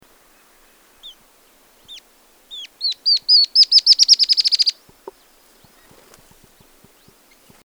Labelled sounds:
Itatiaia Spinetail (Asthenes moreirae)
- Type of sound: song
- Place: Alto Caparaó, Espírito Santo, Brazil
- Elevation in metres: 2600
- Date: 2016-09-23 07:00